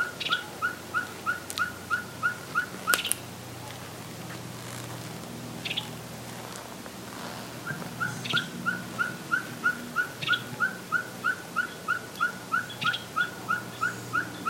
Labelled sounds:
Ferruginous Pygmy Owl (Glaucidium brasilianum)
- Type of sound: call